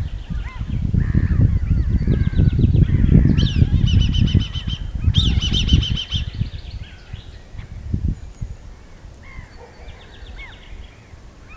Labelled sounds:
Black Kite (Milvus migrans)
- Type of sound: flight call